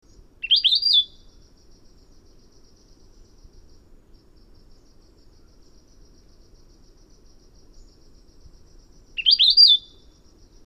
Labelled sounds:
Mishmi Wren-Babbler (Spelaeornis badeigularis)
- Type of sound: song
- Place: Mayodia Pass, Arunachal Pradesh, India
- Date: 2006-03-16